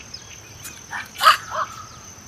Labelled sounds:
Black-crowned Night Heron (Nycticorax nycticorax)
- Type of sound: flight call, song
- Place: Piscicultura - Goiânia, Goiânia, Goiás, Brazil
- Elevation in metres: 700
- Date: 2019-03-28 8:15